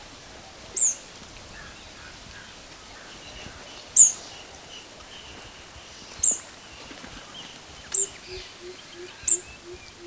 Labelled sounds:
Olive-backed Pipit (Anthus hodgsoni)
- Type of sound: call, flight call
- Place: Keoladeo National Park, Rajasthan, India
- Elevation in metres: 180
- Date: 1986-02-15 10:30
- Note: One in acacia trees bordering small lakes